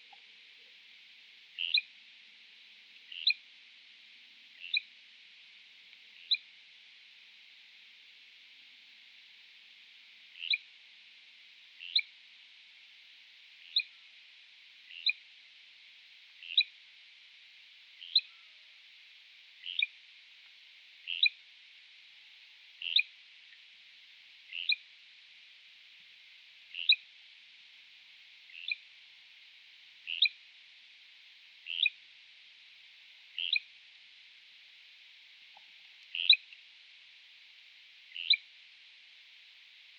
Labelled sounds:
Iberian Grey Shrike (Lanius meridionalis)
- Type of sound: call